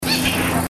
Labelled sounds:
Squirrel Cuckoo (Piaya cayana)
- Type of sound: call
- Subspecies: thermophila
- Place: Estación Biológica Las Cruces, San Vito de Coto Brus, Puntarenas, Costa Rica
- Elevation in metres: 1200
- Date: 2012-06-05
- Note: Only captured one call phrase before it stopped